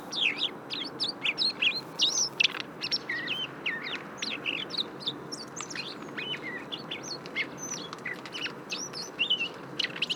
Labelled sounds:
Siberian Rubythroat (Calliope calliope)
- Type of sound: subsong
- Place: Granåsvägen, Vänersborg Municipality, Västra Götalands län, Sweden
- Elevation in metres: 60
- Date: 2022-03-19 07:06